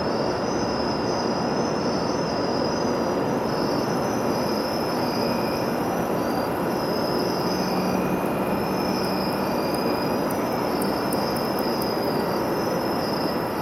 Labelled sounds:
Spectacled Owl (Pulsatrix perspicillata)
- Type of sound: call